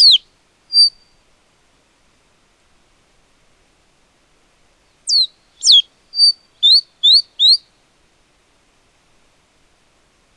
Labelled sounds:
White-rimmed Brushfinch (Atlapetes leucopis)
- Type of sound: song